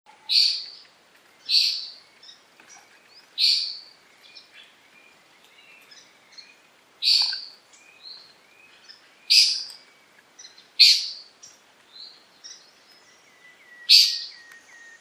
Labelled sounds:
Pale-browed Treehunter (Cichlocolaptes leucophrus)
- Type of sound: song
- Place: Trilha dos Tucanos, Tapirai, São Paulo, Brazil
- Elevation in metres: 750
- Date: 2018-09-10 6:58